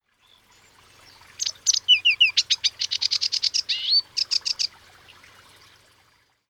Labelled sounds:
Sedge Warbler (Acrocephalus schoenobaenus)
- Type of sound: song
- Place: Holm, Bindal, Nordland, Norway
- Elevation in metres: 20
- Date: 2021-06-05 12:10